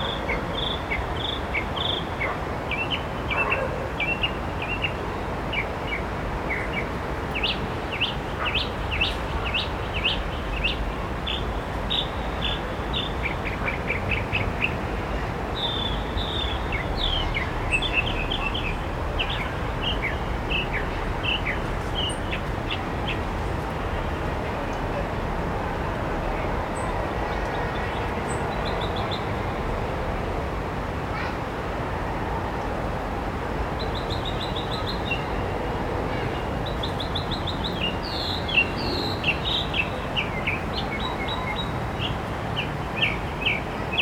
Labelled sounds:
Northern Mockingbird (Mimus polyglottos)
- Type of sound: song